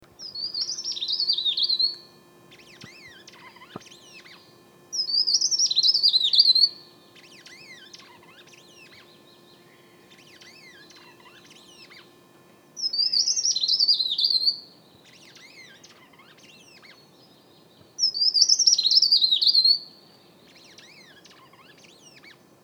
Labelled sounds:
Scaly-breasted Cupwing (Pnoepyga albiventer)
- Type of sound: song
- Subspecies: albiventer
- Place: Mishmi Hills nr Muyudia Pass, Arunachal Pradesh, India
- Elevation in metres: 2650
- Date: 2013-04-08 11:20
- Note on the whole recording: Two birds vocalising after some kind of interaction (looked aggressive). One is making calls quietly in the background, the other singing. One of the birds is the same as on XC157627